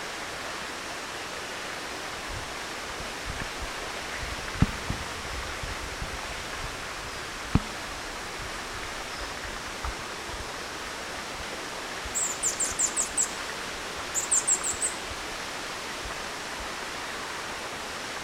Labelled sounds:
Cinnamon Hummingbird (Amazilia rutila)
- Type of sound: song